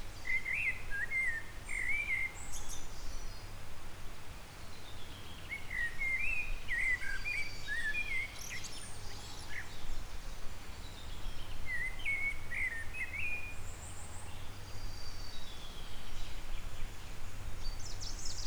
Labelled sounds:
Common Blackbird (Turdus merula)
- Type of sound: song